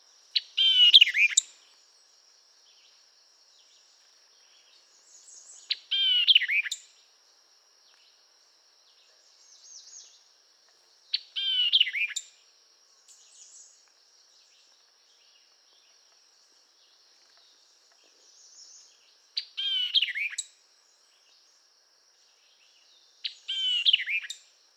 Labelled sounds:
White-eyed Vireo (Vireo griseus)
- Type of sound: song
- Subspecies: griseus
- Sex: male
- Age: adult
- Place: McCormack Lake, Mark Twain NF, MO, United States
- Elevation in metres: 180
- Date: 2023-05-23 10:30
- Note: moving steadily 5-10 m up